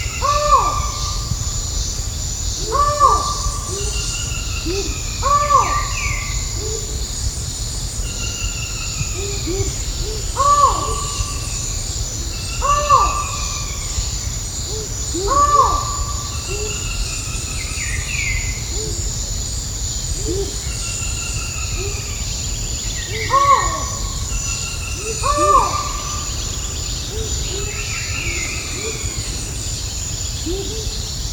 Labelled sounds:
Collared Forest Falcon (Micrastur semitorquatus)
- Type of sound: dawn song